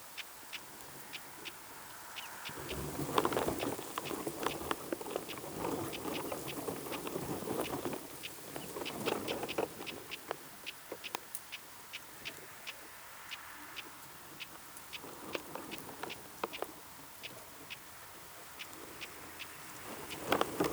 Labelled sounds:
Booted Warbler (Iduna caligata)